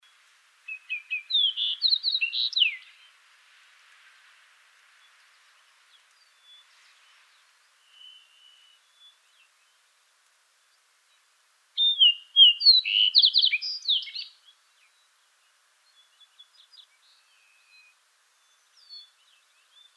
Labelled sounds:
Slate-colored Fox Sparrow (Passerella schistacea)
- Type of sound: song
- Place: Morfee Mountain, near Mackenzie, British Columbia, Canada
- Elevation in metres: 1500
- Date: 2014-06-21 09:18
- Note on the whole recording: Individual No 5 recorded here today; regarding the subspecies, the birds here look like the birds farther south in the Rockies (see forum started by Andrew Spencer re Jasper N.P. records), which is like schistacea in comparison to altivagans, particularly in the extensive gray on the head and some on the back, and unlike altivagans as generally characterized by many (Swarth, modern birder lit). Both are (largely) genetically Slate-colored (Zink et al.)